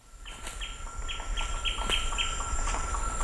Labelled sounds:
Choco Sirystes (Sirystes albogriseus)
- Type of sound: call
- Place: Darien Cana, Panama
- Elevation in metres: 600
- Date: 1995-04-15 09:00
- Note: ID certainty 100%. (Archiv. tape 28 side B track 2 seq. A)